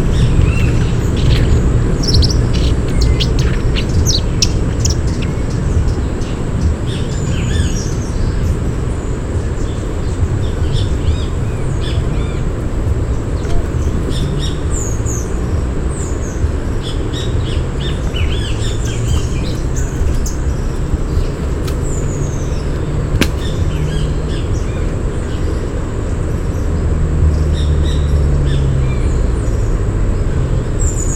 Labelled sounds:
Scaly-breasted Hummingbird (Phaeochroa cuvierii)
- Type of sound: song